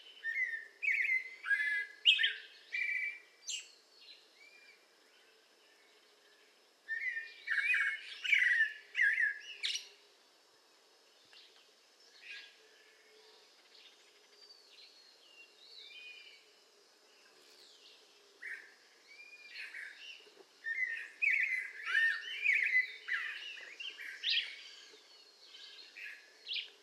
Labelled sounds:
Rufous-backed Thrush (Turdus rufopalliatus)
- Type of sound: song